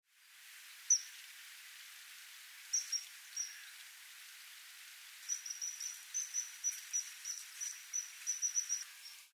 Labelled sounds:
Common Kingfisher (Alcedo atthis)
- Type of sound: call
- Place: p8.1, Meijendel, Den Haag, ZH, Netherlands
- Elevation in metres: 4
- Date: 2012-09-23 08:10